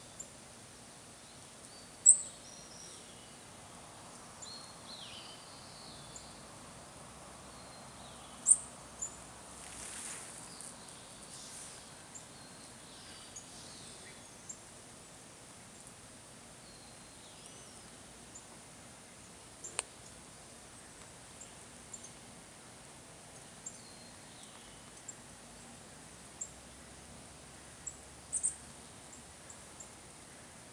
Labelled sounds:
Eurasian Nuthatch (Sitta europaea)
- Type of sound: call